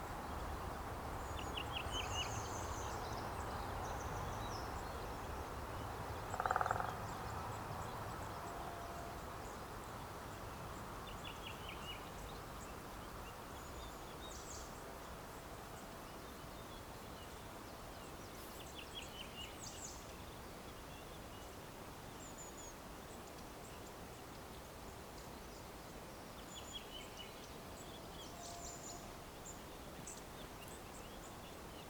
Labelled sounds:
Grey Wagtail (Motacilla cinerea)
- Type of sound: song